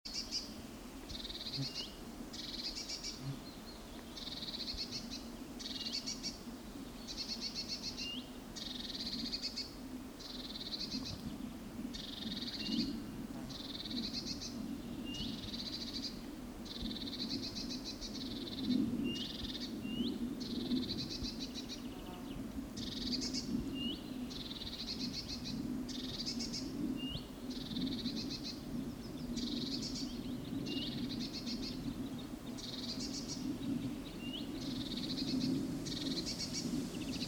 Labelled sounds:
Eurasian Blue Tit (Cyanistes caeruleus)
- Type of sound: alarm call
- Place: Rödhäll, Hållnäskusten NR, Uppland, Sweden
- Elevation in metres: 10
- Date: 2010-07-17 11:00